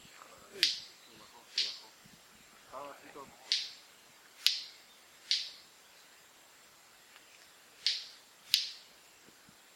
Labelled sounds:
Golden-collared Manakin (Manacus vitellinus)
- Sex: male
- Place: Pipeline Road (Camino del Oleoducto), after entrance gate; Colon Province, Panama
- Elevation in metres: 70
- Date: 2015-03-27 08:00
- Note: Jumping between branches